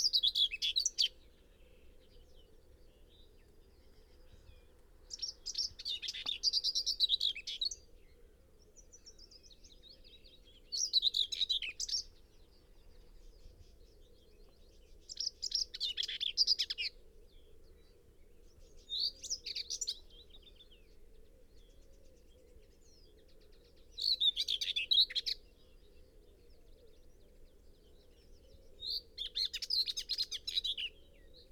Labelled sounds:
Common Whitethroat (Curruca communis)
- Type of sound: song